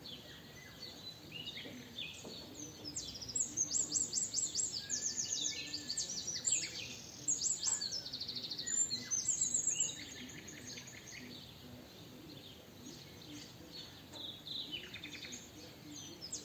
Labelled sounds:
Eurasian Wren (Troglodytes troglodytes)
- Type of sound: song